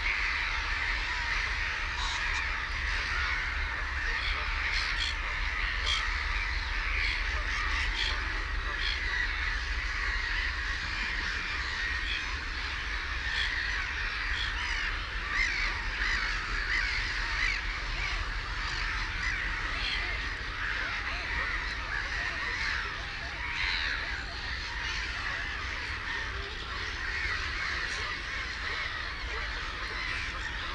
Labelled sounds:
Black-headed Gull (Chroicocephalus ridibundus)